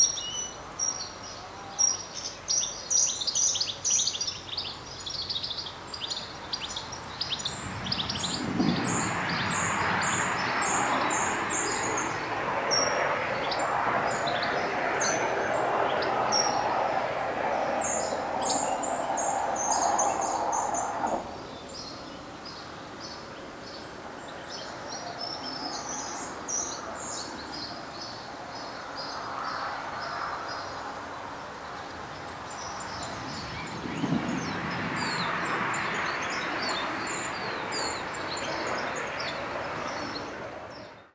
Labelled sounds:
Short-toed Treecreeper (Certhia brachydactyla)